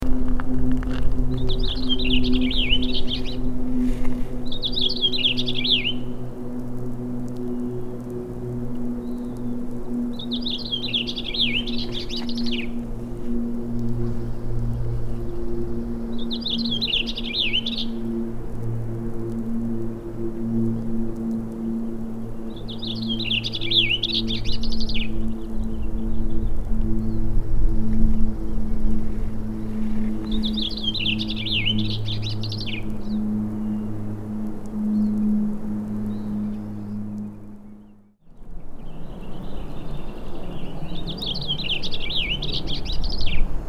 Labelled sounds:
Cassin's Finch (Haemorhous cassinii)
- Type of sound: song
- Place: Hinsdale CR 50, Slumgullion Pass, Hinsdale County, Colorado, United States
- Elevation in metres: 3400
- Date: 2016-06-26 14:41
- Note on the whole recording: Afternoon song bout from bird moving around in forest replant area. Silence gap spans about a minute